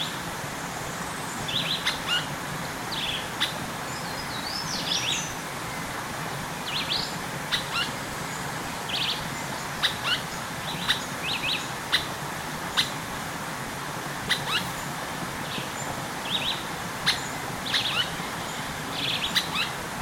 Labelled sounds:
White-eyed Foliage-gleaner (Automolus leucophthalmus)
- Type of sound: call